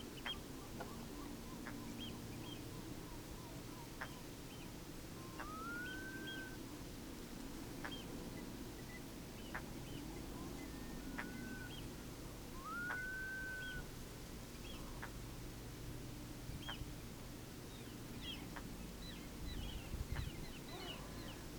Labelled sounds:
Willow Ptarmigan (Lagopus lagopus)